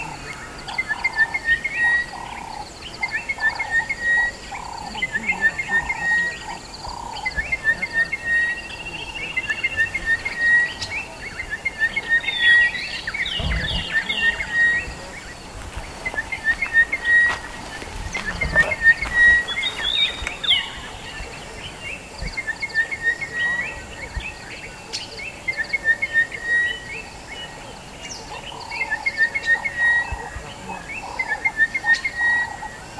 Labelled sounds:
Orange-breasted Bushshrike (Chlorophoneus sulfureopectus)
- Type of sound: song
- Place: Lake Mburo National Park, Uganda
- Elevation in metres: 1300
- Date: 2013-02-16 08:00